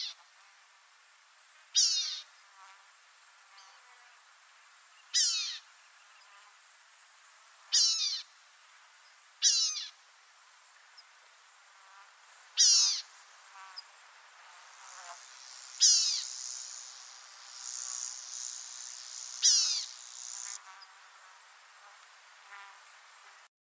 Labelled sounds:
Blue-grey Gnatcatcher (Polioptila caerulea)